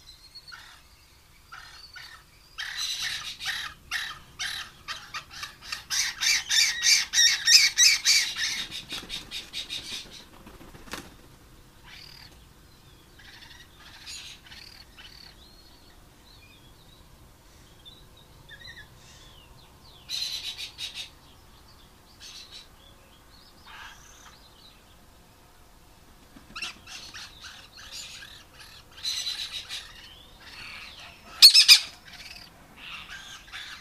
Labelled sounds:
Lesser Kestrel (Falco naumanni)